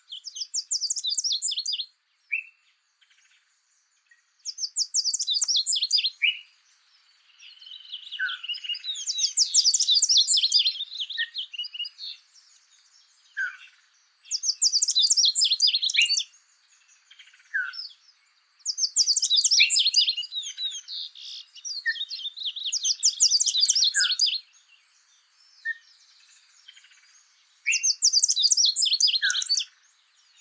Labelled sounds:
Yellow-bellied Seedeater (Sporophila nigricollis)
- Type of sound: song
- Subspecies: olivacea
- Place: Pichincha: Mindo 1275 m, Ecuador
- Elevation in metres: 1300
- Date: 2023-03-31 06:00